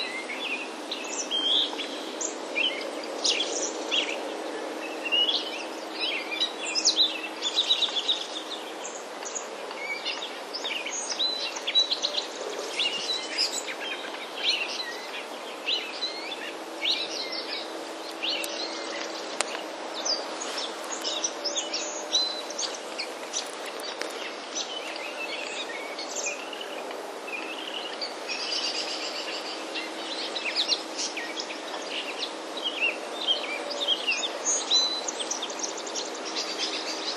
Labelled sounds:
Grey Catbird (Dumetella carolinensis)
- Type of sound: song